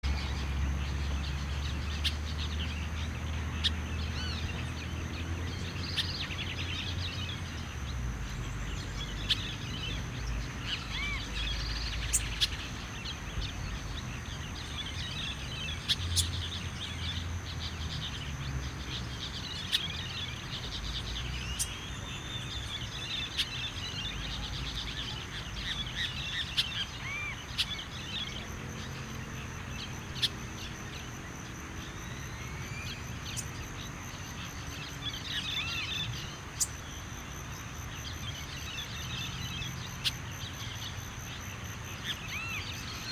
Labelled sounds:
Scarlet-rumped Tanager (Ramphocelus passerinii)
- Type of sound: call
- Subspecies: passerinii
- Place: La Fortuna, San Carlos, Provincia de Alajuela, Costa Rica
- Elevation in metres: 800
- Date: 2017-01-13 06:30